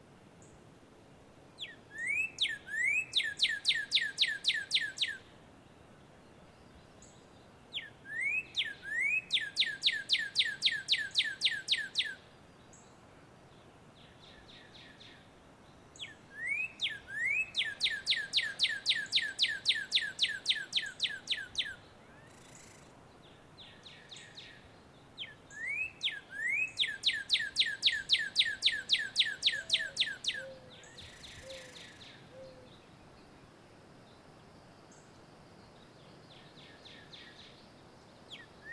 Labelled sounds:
Northern Cardinal (Cardinalis cardinalis)
- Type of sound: song
- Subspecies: floridanus
- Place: Savannah, Chatham, Georgia, United States
- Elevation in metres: 6
- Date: 2013-06-28 09:30
- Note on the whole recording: Typical song. In this case two birds approximately 50m from one another interacting with each other. Recording was amplified slightly, otherwise not alterations. Target bird was in a deciduous tree